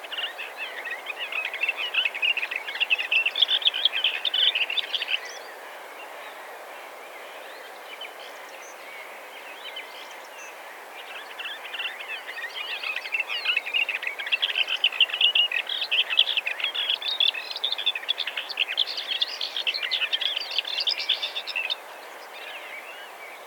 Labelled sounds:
Booted Warbler (Iduna caligata)
- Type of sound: song